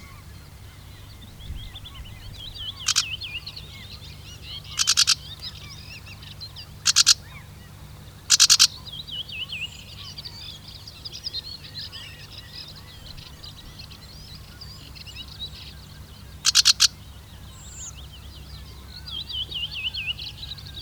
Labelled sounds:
Sedge Warbler (Acrocephalus schoenobaenus)